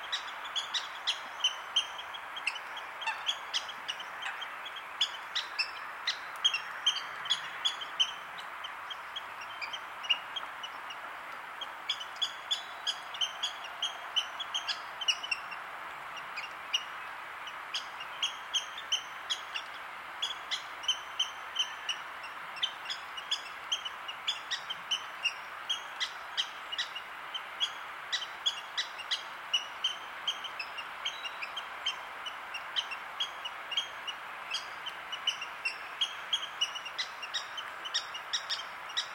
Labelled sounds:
Water Rail (Rallus aquaticus)
- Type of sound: call